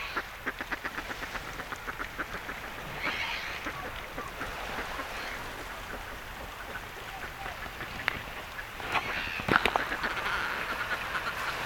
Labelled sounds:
Northern Fulmar (Fulmarus glacialis)
- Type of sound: song
- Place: Drumanagh, County Dublin, Ireland
- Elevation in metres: 20
- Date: 2021-02-28 13:00